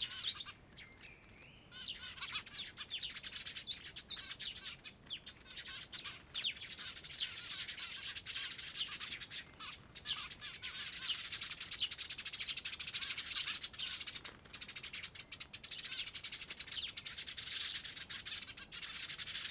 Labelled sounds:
Eurasian Tree Sparrow (Passer montanus)